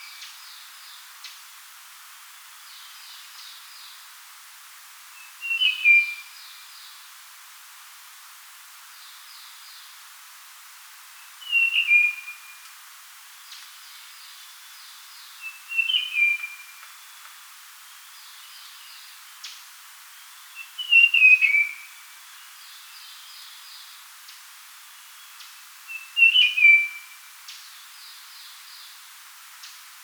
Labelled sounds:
Olive-flanked Ground Robin (Cossypha anomala)
- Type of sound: song